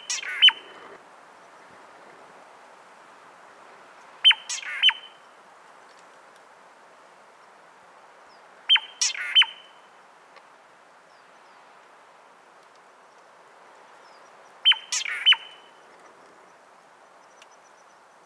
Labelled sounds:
Crimson-breasted Shrike (Laniarius atrococcineus)
- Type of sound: song